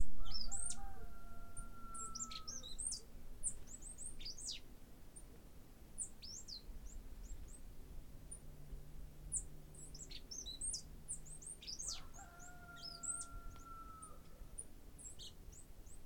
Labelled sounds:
Grey-browed Brushfinch (Arremon assimilis)
- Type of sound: call, song
- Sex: female
- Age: adult
- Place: Floresta de la sabana, Cerros de Torca, La Calera, Cundinamarca, Colombia
- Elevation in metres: 3100
- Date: 2018-07-18 10:02
- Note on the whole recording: "female bird song" in response to female playback